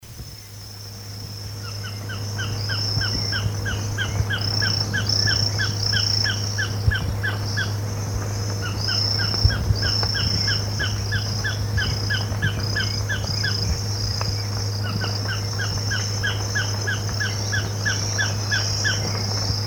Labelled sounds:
Choco Tapaculo (Scytalopus chocoensis)
- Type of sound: song
- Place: Esmeraldas: El Placer, Ecuador
- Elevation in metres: 670
- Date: 1979-03-30
- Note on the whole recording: Wet forest. Ref.: NK 1978-79 IIA no.124